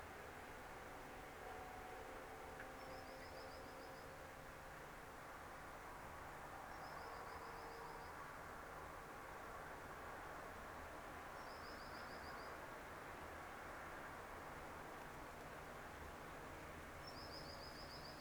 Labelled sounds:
Common Sandpiper (Actitis hypoleucos)
- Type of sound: nocturnal flight call
- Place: Minnertsga, Waadhoeke, Friesland, Netherlands
- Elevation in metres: 0
- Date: 2022-05-12 22:30